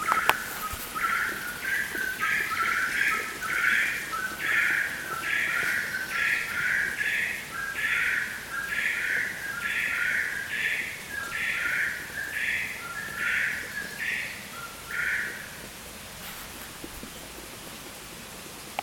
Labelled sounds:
Crimson-headed Partridge (Haematortyx sanguiniceps)
- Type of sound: call
- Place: Mt Kinabalu Nr Park HQ Sabah, Malaysia
- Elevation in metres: 1600
- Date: 2018-03-31 10:00